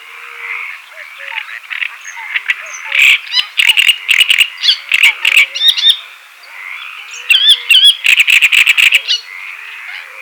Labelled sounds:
Great Reed Warbler (Acrocephalus arundinaceus)
- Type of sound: song
- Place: Vauvert, Gard, Occitanie, France
- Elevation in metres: 0
- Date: 2017-04-29 21:00